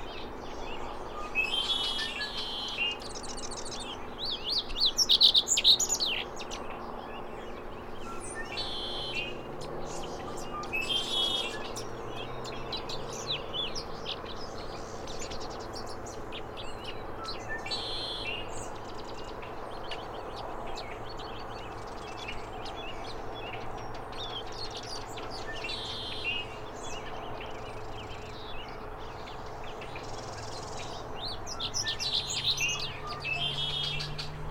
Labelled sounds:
Sooty Fox Sparrow (Passerella unalaschcensis)
- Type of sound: song